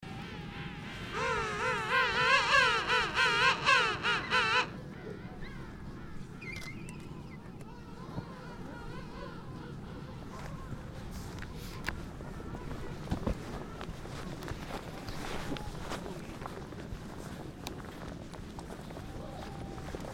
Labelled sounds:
King Penguin (Aptenodytes patagonicus)
- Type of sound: song
- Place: Salisbury Plain, South Georgia, Antarctica
- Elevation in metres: 0
- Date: 2018-01-25 10:30